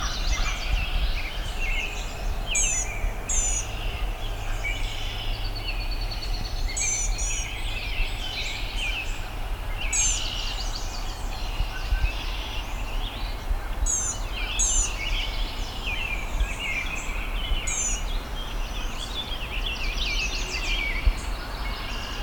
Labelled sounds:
Blue-grey Gnatcatcher (Polioptila caerulea)
- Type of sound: call
- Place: Michigan, Port Huron SGA, United States
- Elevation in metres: 250
- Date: 2008-05-16